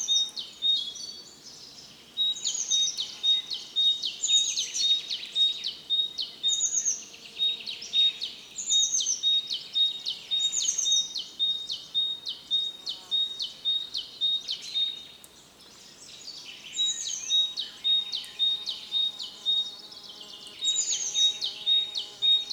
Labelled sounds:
Great Tit (Parus major)
- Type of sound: song